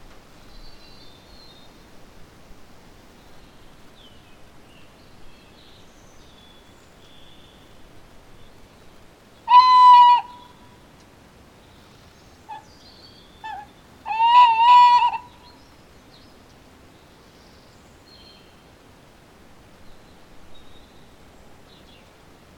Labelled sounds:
Tawny Owl (Strix aluco)
- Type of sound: song